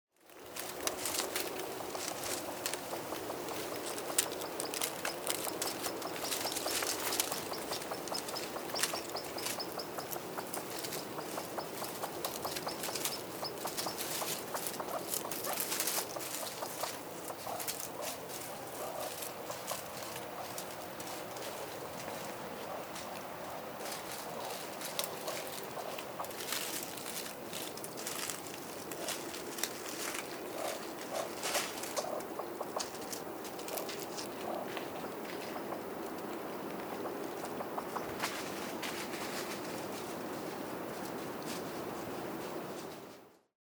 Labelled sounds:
Ruffed Grouse (Bonasa umbellus)
- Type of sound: call
- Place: trail off of Little Ollie Road, near Gunflint Trail (near Grand Marais), Cook County, Minnesota, United States
- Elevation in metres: 550
- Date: 2014-10-26 12:26
- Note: pair by dirt road moving into the brush, disturbed by me